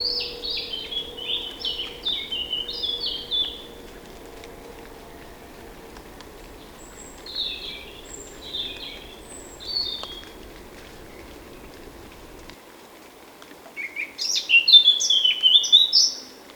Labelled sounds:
Eurasian Blackcap (Sylvia atricapilla)
- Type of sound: song
- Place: Bernissart, Hainaut, Région wallonne, Belgium
- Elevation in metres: 20
- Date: 2014-06-27 19:00
- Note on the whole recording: Telinga pro 5, seems a mimicry of Certhia brachytatyla. Western Robin 0:08